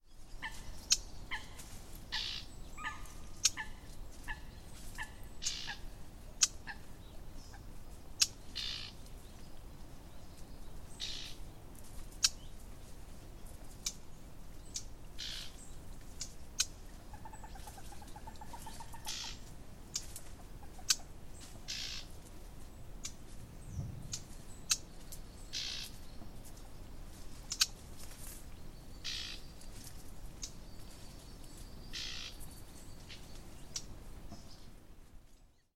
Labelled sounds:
Sedge Warbler (Acrocephalus schoenobaenus)
- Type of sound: call
- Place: Lurgan, Craigavon, Northern Ireland, United Kingdom
- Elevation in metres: 10
- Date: 2014-07-27 07:30